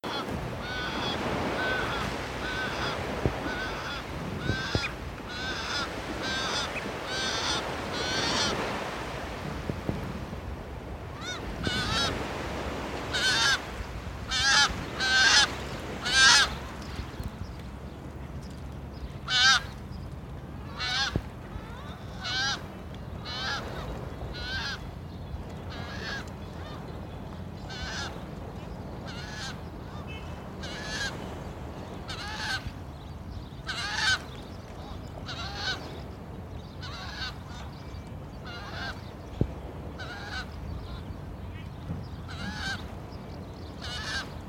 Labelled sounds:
Audouin's Gull (Ichthyaetus audouinii)
- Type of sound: call
- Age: adult
- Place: Ribes Roges, VNG, Catalunya, Spain
- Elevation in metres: 0
- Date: 2020-05-21 07:54